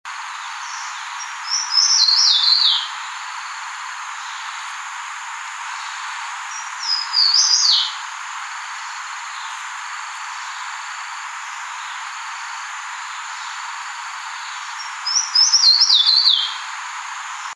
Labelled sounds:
Limestone Leaf Warbler (Phylloscopus calciatilis)
- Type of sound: song
- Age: adult
- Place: Phong Nha-Ke Bang National Park, Vietnam
- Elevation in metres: 130
- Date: 2023-03-07 11:30